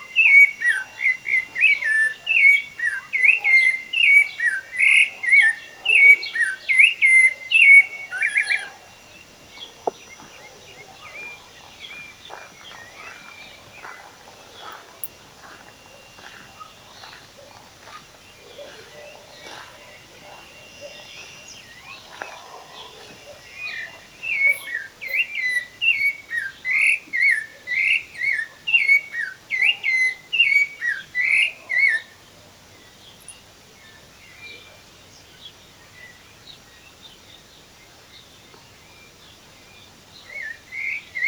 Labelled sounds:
Rufous-bellied Thrush (Turdus rufiventris)
- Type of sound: song